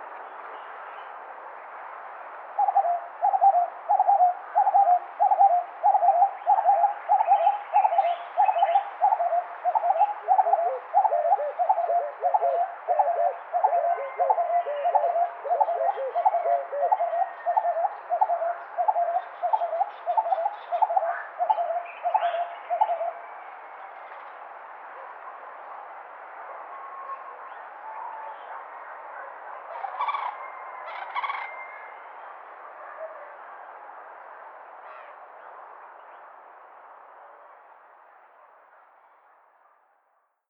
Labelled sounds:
Vinaceous Dove (Streptopelia vinacea)
- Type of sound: song